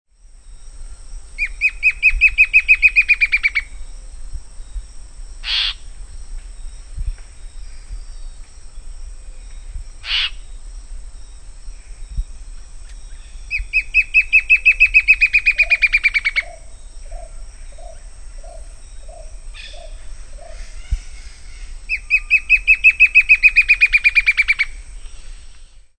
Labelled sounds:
Black-tailed Antbird (Myrmoborus melanurus)
- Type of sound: call, song
- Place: Muyuna Lodge, Loreto, Peru
- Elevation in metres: 120
- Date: 2010-06-07 9:35